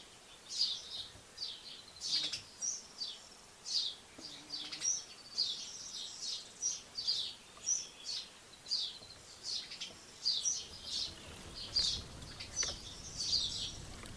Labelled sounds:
House Sparrow (Passer domesticus)